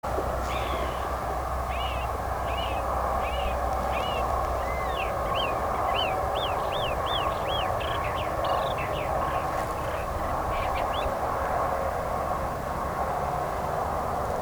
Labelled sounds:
Isabelline Wheatear (Oenanthe isabellina)
- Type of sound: song
- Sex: male
- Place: Svetloyarskiy rayon, Volgogradskaya oblast', Russian Federation
- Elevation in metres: 10
- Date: 2017-04-12 23:30